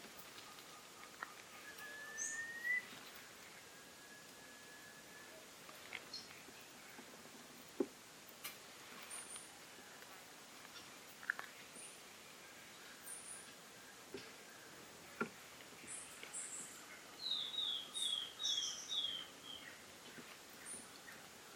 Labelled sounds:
Eastern Striolated Puffbird (Nystalus striolatus)
- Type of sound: song
- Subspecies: torridus
- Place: Sinop, Cascalheiras - Mato Grosso, Brazil
- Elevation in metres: 340
- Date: 2022-09-18 7:52